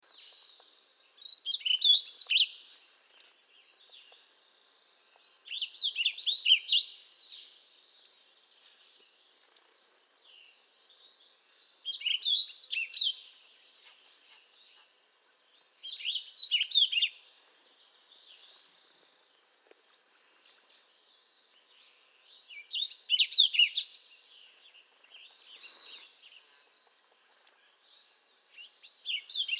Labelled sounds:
Warbling Vireo (Vireo gilvus)
- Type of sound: song
- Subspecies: brewsteri
- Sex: male
- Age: adult
- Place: Pinery Canyon, Chiricahua Mountains, Cochise County, Arizona, United States
- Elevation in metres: 2100
- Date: 2022-06-08 06:30
- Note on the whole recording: 15 m up in the interior a Douglas Fir, also semi-exposed on the edge; interval altered at 3:30 by 20 seconds, now down in the locust-filled canyon